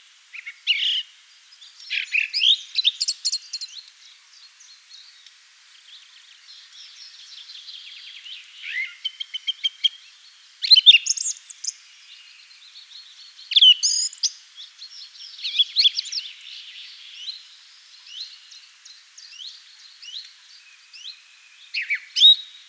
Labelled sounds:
Song Thrush (Turdus philomelos)
- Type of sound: song